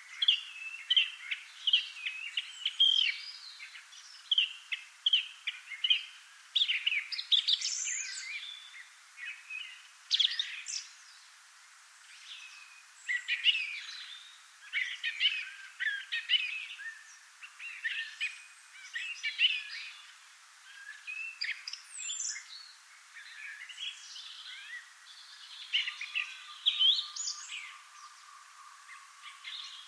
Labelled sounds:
Song Thrush (Turdus philomelos)
- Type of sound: song